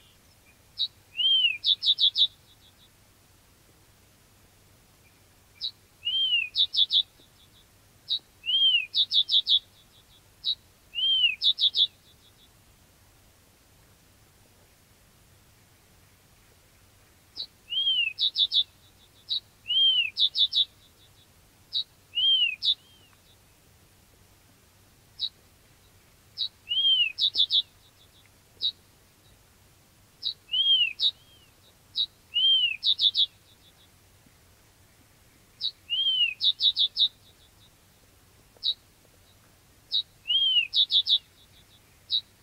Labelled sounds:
Blyth's Reed Warbler (Acrocephalus dumetorum)